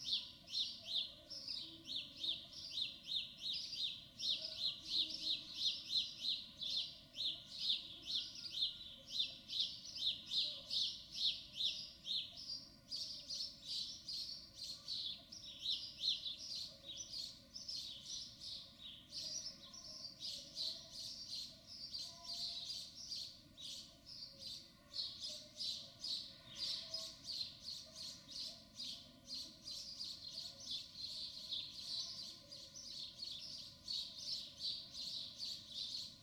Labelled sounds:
House Sparrow (Passer domesticus)